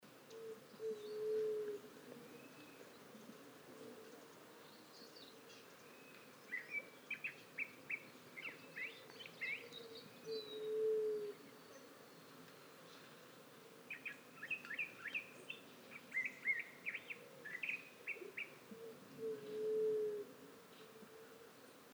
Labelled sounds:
White-tipped Dove (Leptotila verreauxi)
- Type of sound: song
- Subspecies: angelica
- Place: Arroyo La Aduana, Álamos, Sonora, Mexico
- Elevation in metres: 600
- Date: 2016-03-25 08:07
- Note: subspecies santiago of van Rossem, using IOC choice here